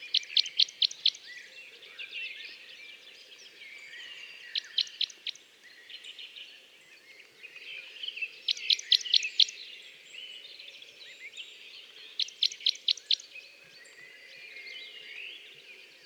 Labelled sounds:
Red Crossbill (Loxia curvirostra)
- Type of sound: song
- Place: Grande-Rivière Château, Jura, Bourgogne-Franche-Comté, France
- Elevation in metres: 1100
- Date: 2021-03-28 08:00